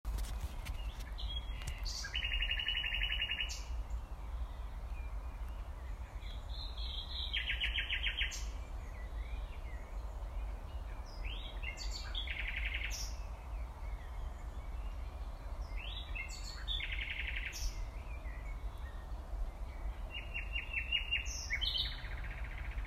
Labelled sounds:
Common Nightingale (Luscinia megarhynchos)
- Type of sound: song
- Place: Uppsala, Uppsala, Uppsala län, Sweden
- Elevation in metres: 30
- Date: 2021-05-25 08:39